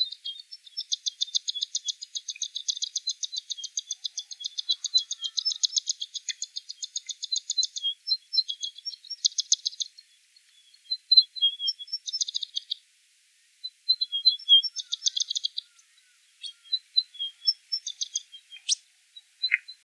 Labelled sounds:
Cloud Cisticola (Cisticola textrix)
- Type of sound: song